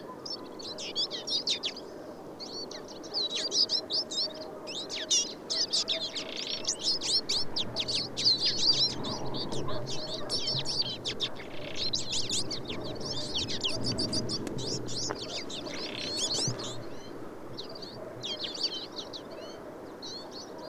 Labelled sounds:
Twite (Linaria flavirostris)
- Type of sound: song